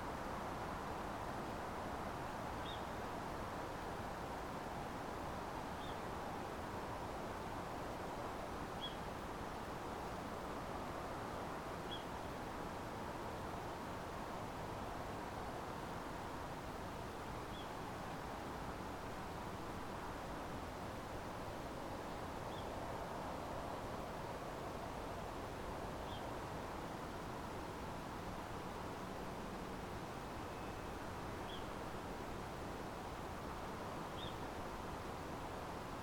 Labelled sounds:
Tawny Owl (Strix aluco)
- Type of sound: call